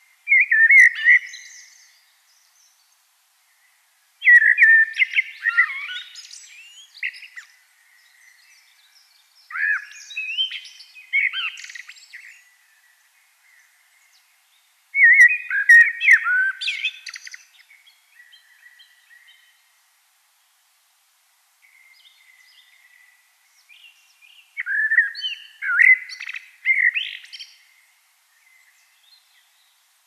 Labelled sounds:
Common Blackbird (Turdus merula)
- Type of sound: song